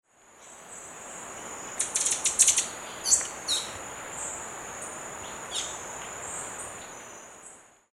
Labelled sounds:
White-shouldered Tanager (Loriotus luctuosus)
- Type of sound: call, calls
- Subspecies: panamensis
- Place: Santo Domingo: 'Tinalandia', Ecuador
- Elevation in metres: 850